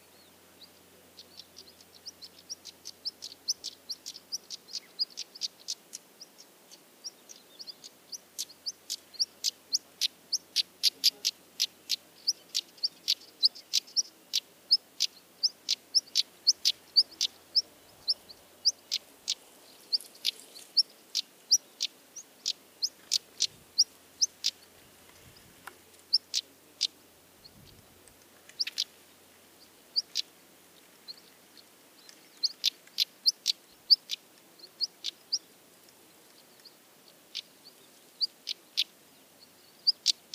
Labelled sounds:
European Stonechat (Saxicola rubicola)
- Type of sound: call
- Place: Cabranosa, Sagres, Vila do Bispo, Faro, Portugal
- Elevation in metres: 60
- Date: 2020-10-06 11:00